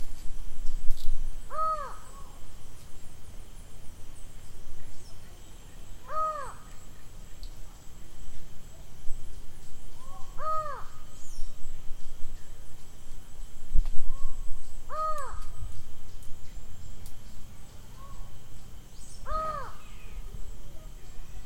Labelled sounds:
Collared Forest Falcon (Micrastur semitorquatus)
- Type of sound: call
- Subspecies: semitorquatus
- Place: Cachoeiras de Macacu, Cachoeiras de Macacu, Rio de Janeiro, Brazil
- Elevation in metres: 50
- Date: 2014-12-28 18:00